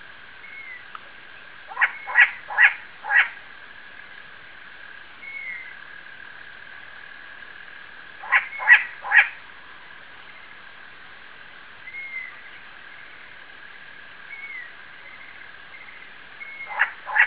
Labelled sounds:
Long-eared Owl (Asio otus)